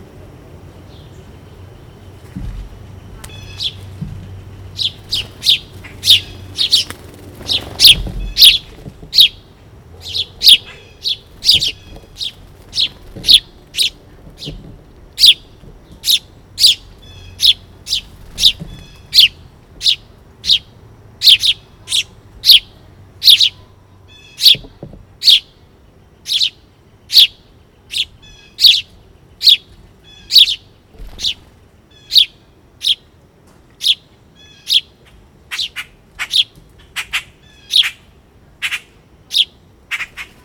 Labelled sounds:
House Sparrow (Passer domesticus)